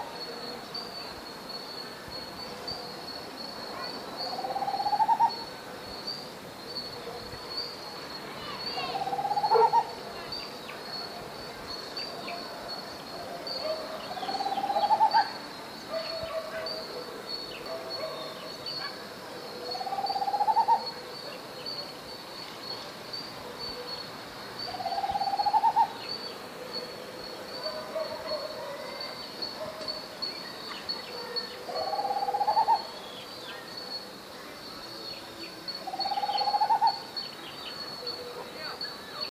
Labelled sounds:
Tropical Screech Owl (Megascops choliba)
- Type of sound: song